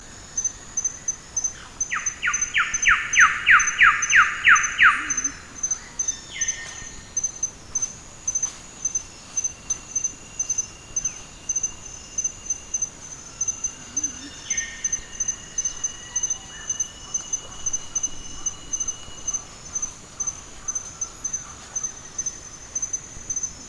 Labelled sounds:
Wilson's Bird-of-paradise (Diphyllodes respublica)
- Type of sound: call
- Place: Batanta Island, Papua Barat, Indonesia
- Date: 1997-08-21 00:00